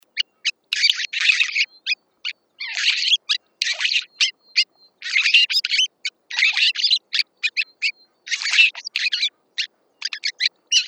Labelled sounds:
Gurney's Sugarbird (Promerops gurneyi)
- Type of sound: song
- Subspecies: gurneyi
- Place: Highmoor, Indlovu DC, KwaZulu-Natal, South Africa
- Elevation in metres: 1700
- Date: 1996-07-18 09:30